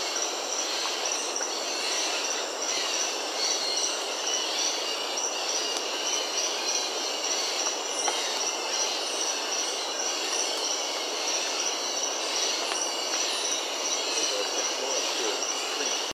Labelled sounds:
Lilac-tailed Parrotlet (Touit batavicus)